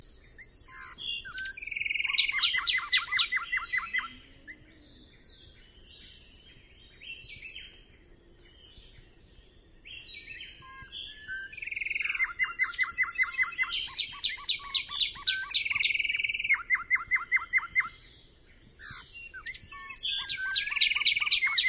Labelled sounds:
Sepia-brown Wren (Cinnycerthia olivascens)
- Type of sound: song
- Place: Reserva Rio Blanco, Aguas de Manizales, Manizales, Colombia
- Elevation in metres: 2600
- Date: 2016-11-23 07:30